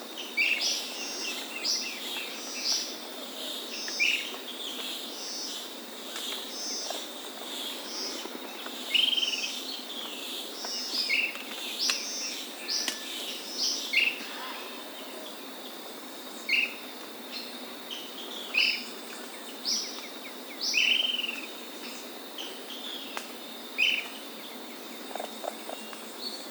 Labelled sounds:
Short-crested Flycatcher (Myiarchus ferox)
- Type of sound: song